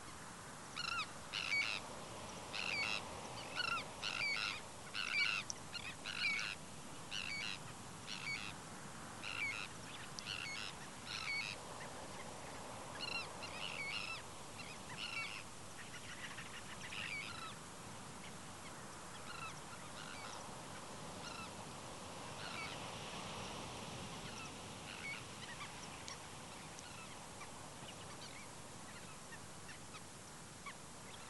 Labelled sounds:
Sandwich Tern (Thalasseus sandvicensis)
- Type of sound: call